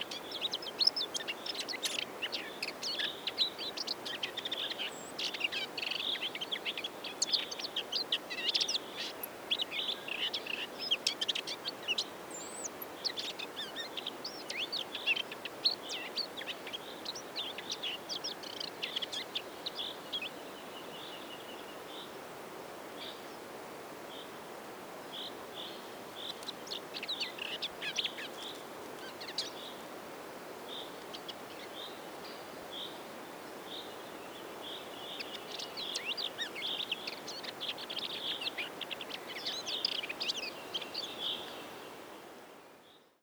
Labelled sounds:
Lesser Whitethroat (Curruca curruca)
- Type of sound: subsong